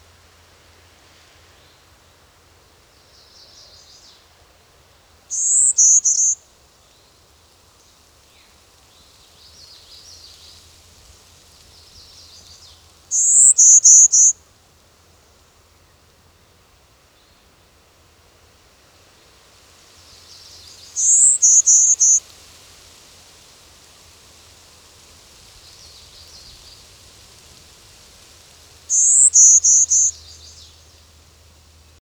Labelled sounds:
Golden-winged Warbler (Vermivora chrysoptera)
- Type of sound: song